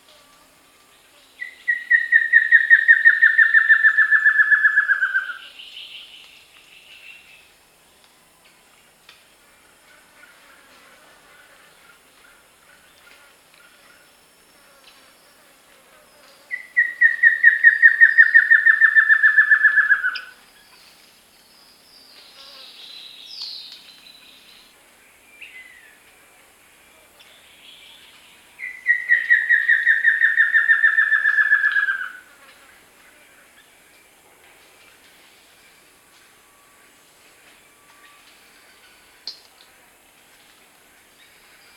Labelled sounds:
Scarlet-rumped Trogon (Harpactes duvaucelii)
- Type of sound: song